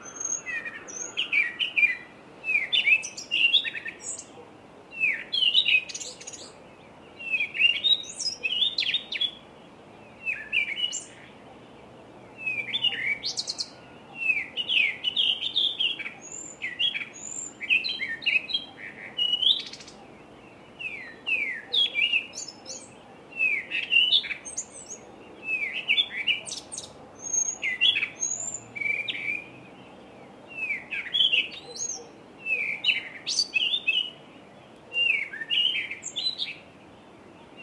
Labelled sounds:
Cape Robin-Chat (Cossypha caffra)
- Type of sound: song